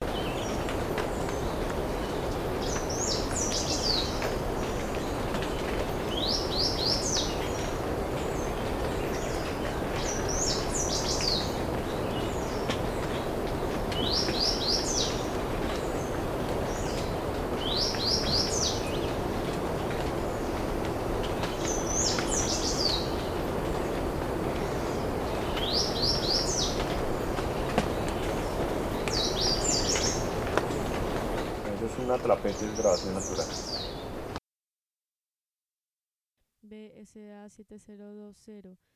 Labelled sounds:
Dusky-headed Brushfinch (Atlapetes fuscoolivaceus)
- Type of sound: song
- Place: PNN Cueva de los Guácharos, Acevedo, Huila, Colombia
- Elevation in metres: 1810
- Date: 2001-11-01